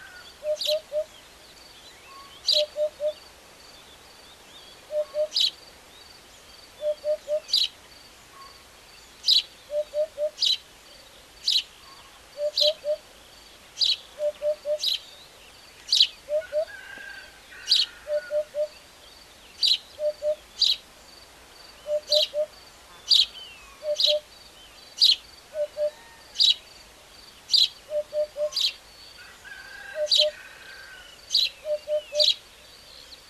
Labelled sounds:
Eurasian Hoopoe (Upupa epops)
- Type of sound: song